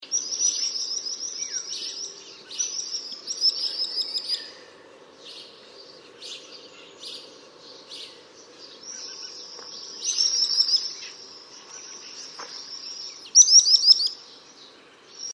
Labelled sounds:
Common Sandpiper (Actitis hypoleucos)
- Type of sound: flight call
- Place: Embassament d'Utxesa-Secà, Segrià, Catalunya, Spain
- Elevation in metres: 150
- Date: 2022-08-04 08:30